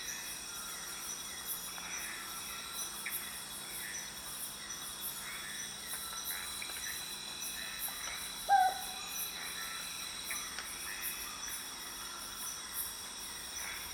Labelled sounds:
Collared Scops Owl (Otus lettia)
- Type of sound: song
- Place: Ulu Muda, Kedah (nr Earth Lodge), Malaysia
- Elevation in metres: 120
- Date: 2018-03-22 23:00